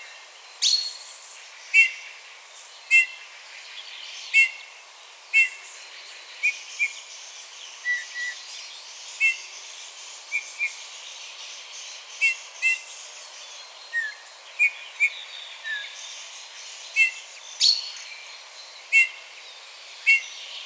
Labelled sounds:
Eurasian Bullfinch (Pyrrhula pyrrhula)